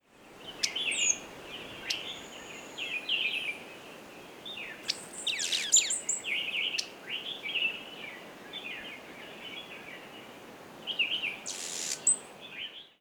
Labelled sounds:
Mauritius Fody (Foudia rubra)
- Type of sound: call
- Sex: female, male
- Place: Alexandra Falls Car Park, Black River Gorges National Park, Savanne District, Mauritius
- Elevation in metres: 650
- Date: 2017-10-04 16:05
- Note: The higher pitched calls are from the female